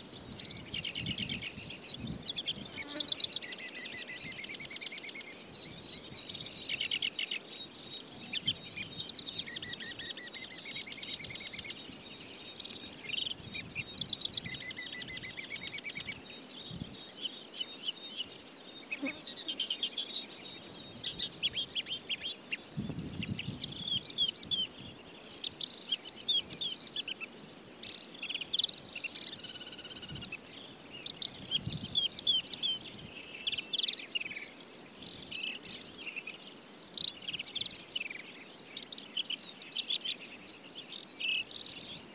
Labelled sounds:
Melodious Lark (Mirafra cheniana)